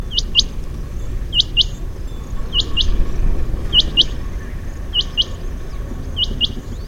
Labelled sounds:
Rain Quail (Coturnix coromandelica)
- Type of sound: song
- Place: Khed-Shivapur, India
- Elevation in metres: 950
- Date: 2012-09-01